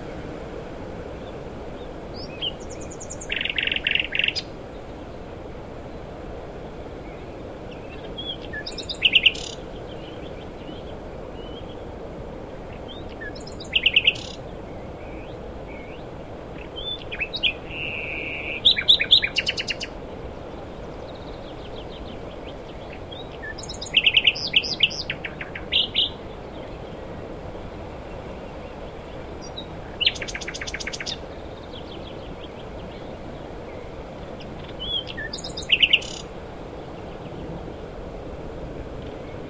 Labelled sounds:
Common Nightingale (Luscinia megarhynchos)
- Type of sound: song